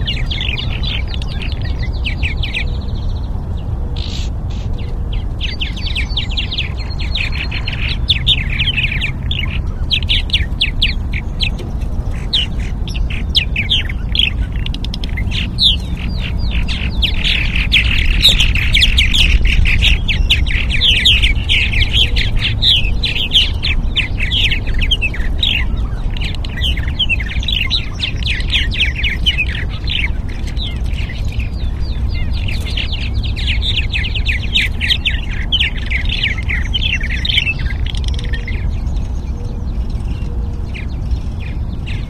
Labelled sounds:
Purple Martin (Progne subis)